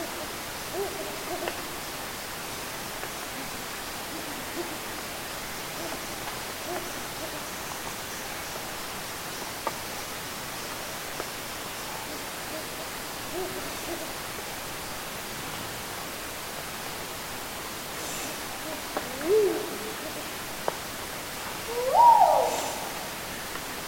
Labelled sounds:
African Wood Owl (Strix woodfordii)
- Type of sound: call